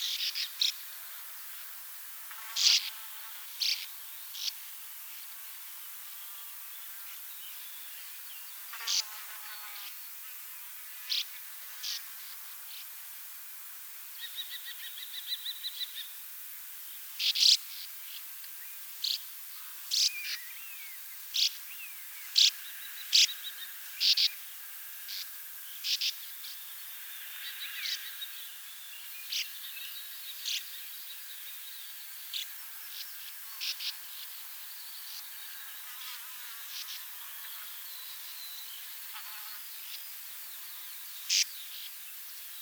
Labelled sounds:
Sand Martin (Riparia riparia)